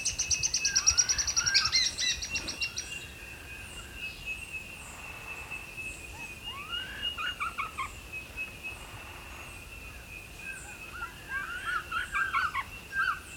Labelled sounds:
Masked Trogon (Trogon personatus)
- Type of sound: females